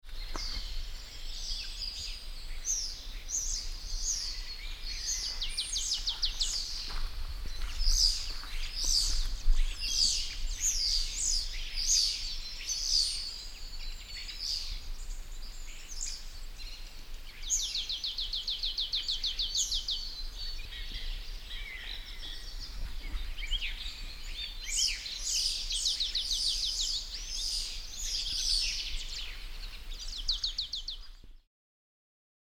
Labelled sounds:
Common Starling (Sturnus vulgaris)
- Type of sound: call
- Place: Gmina Iłowo-Osada (near Iłowo-Osada), Działdowo County, Warmian-Masurian Voivodeship, Poland
- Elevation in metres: 160
- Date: 2017-04-08 08:30